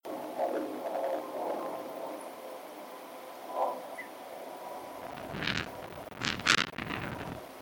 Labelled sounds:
Little Bittern (Ixobrychus minutus)
- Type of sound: flight call, nocturnal
- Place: Rödigen (near Lehesten), Thüringen, Germany
- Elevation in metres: 320
- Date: 2019-05-21 01:00